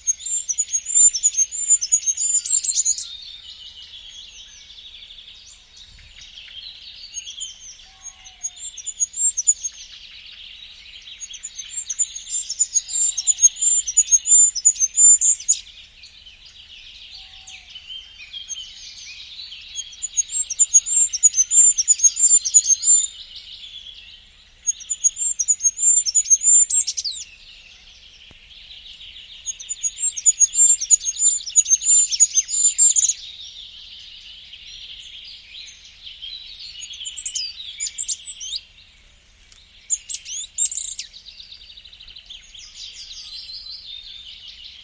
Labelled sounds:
Goldcrest (Regulus regulus)
- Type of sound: song